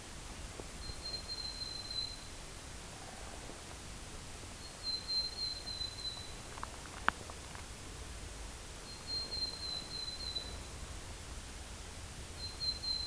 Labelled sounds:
Willow Tit (Poecile montanus)
- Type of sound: song